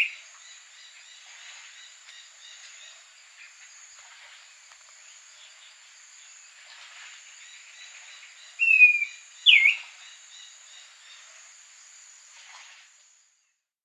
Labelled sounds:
Varzea Schiffornis (Schiffornis major)
- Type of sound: song